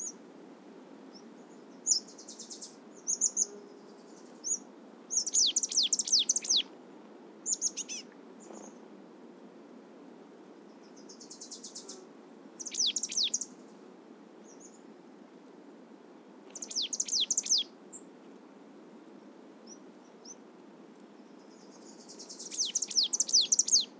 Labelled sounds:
Chestnut-backed Chickadee (Poecile rufescens)